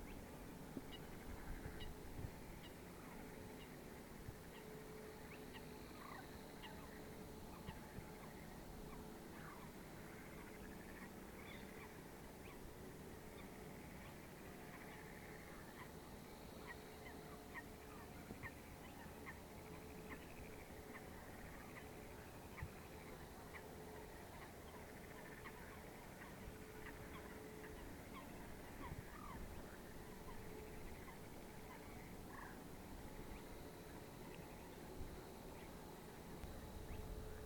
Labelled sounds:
Spotted Crake (Porzana porzana)
- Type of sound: song